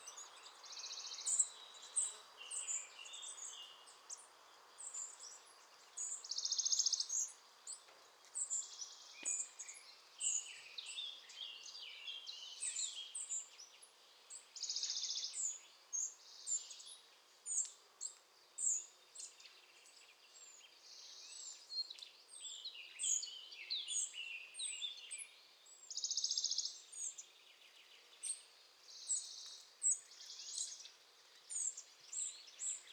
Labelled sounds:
Spotted Flycatcher (Muscicapa striata)
- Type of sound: flight call, song
- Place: Fontainebleau, Seine-et-Marne, Île-de-France, France
- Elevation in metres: 130
- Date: 2020-05-18 06:00
- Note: flight call at the end